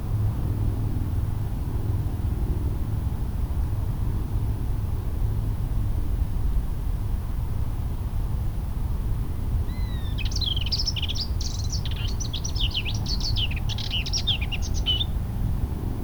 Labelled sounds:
Eastern Subalpine Warbler (Curruca cantillans)
- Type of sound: song